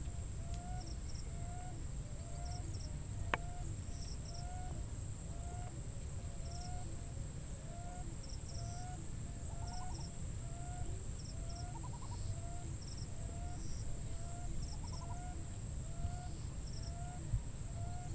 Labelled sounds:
Red-chested Flufftail (Sarothrura rufa)
- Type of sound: song